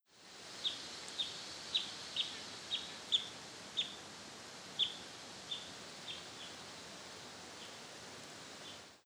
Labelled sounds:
Parrot Crossbill (Loxia pytyopsittacus)
- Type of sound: flight call
- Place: Kåddis, Umeå, Västerbottens län, Sweden
- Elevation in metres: 60
- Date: 2022-07-24 07:00